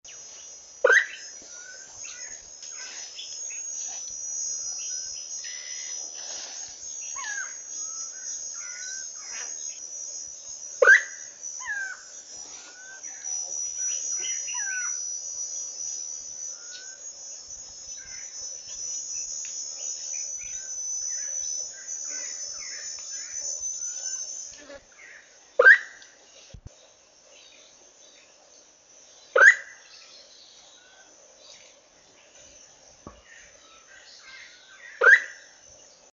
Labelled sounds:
African Pitta (Pitta angolensis)
- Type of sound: call
- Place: South Luangwa National Park Lodge, Zambia
- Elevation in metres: 510
- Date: 2004-11-29 06:00